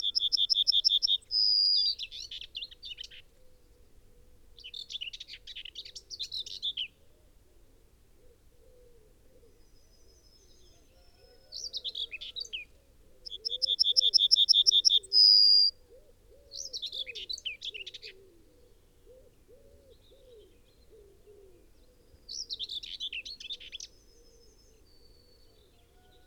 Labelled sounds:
Yellowhammer (Emberiza citrinella)
- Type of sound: song